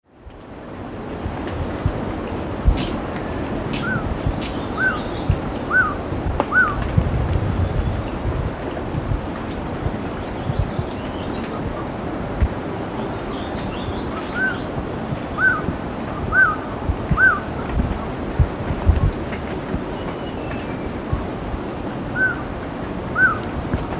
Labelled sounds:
Masked Trogon (Trogon personatus)
- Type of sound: song
- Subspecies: assimilis
- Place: Carchi: Chilma, Ecuador
- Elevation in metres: 2270
- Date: 2002-04-07 09:30